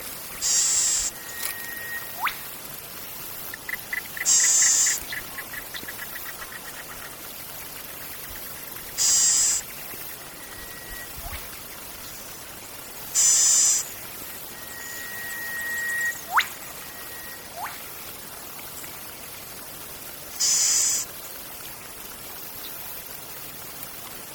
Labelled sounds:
Golden-headed Cisticola (Cisticola exilis)
- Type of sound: alarm call
- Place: Lake Samsonvale, Australia
- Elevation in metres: 60
- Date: 2010-05-18 09:49